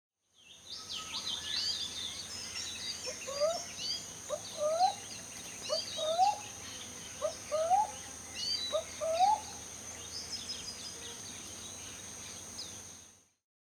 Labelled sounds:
Brown Cuckoo-Dove (Macropygia phasianella)
- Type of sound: song
- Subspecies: robinsoni
- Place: Julatten, Mareeba Shire, Queensland, Australia
- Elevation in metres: 460
- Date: 2020-01-16 08:30